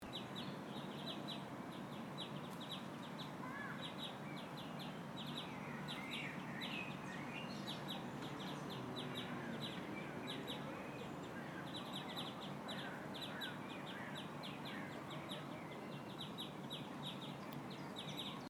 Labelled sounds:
European Greenfinch (Chloris chloris)
- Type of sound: call
- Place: Bergen, Bergen, Hordaland, Norway
- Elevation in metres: 0
- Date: 2019-06-23 13:30
- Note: Calls from family group feeding near ground; some human background noise